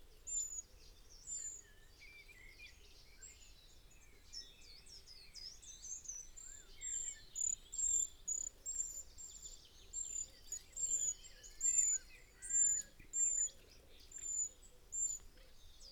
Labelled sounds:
Eurasian Treecreeper (Certhia familiaris)
- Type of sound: call